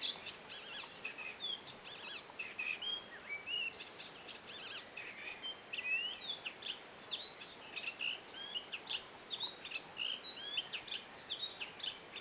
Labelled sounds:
Icterine Warbler (Hippolais icterina)
- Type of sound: song